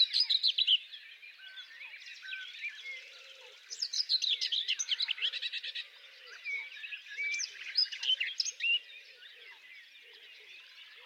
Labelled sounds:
Common Whitethroat (Curruca communis)
- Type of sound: song